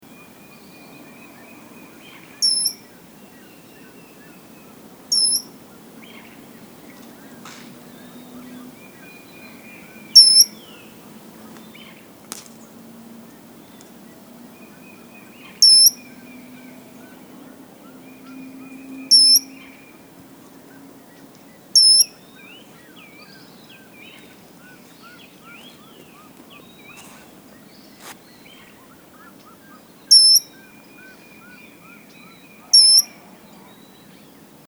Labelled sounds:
Ochre-lored Flatbill (Tolmomyias flaviventris)
- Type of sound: call
- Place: Barão de Cocais, Minas Gerais, Brazil
- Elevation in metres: 1118
- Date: 2012-05-22 07:33
- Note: This bird was collected and deposited in the Ornithological Collection of the Museu de Ciências Naturais PUC Minas, Belo Horizonte, Minas Gerais, under the number MCNA 1950